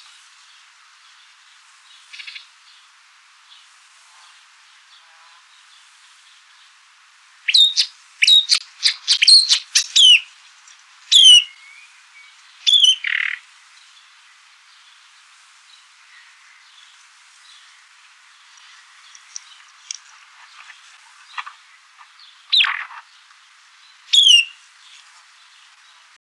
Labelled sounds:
Marsh Warbler (Acrocephalus palustris)
- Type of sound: song